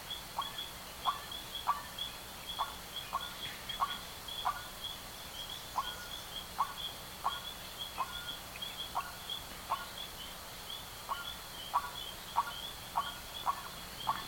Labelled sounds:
Cauca Guan (Penelope perspicax)
- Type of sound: song